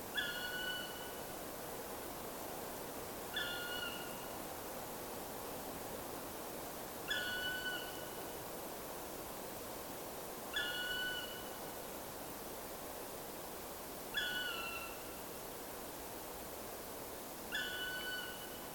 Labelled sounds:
Black Woodpecker (Dryocopus martius)